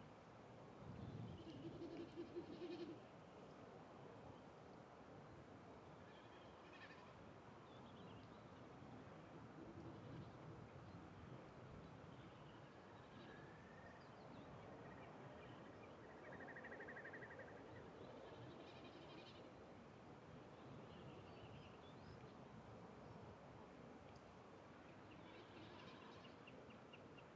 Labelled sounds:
Common Snipe (Gallinago gallinago)
- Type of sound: Flight courtship